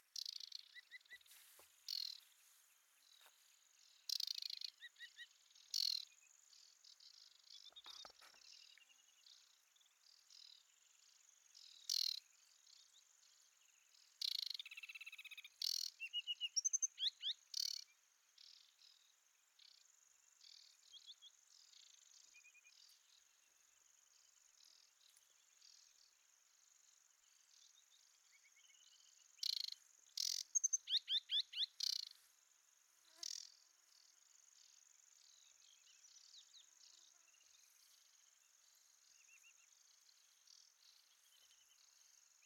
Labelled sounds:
Aquatic Warbler (Acrocephalus paludicola)
- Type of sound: song
- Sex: male
- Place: Lawki Swamp, Biebrzanski NP, Gmina Trzcianne (near Stójka), moniecki, podlaskie, Poland
- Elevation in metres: 100
- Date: 2020-07-02 21:30
- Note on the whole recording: swamp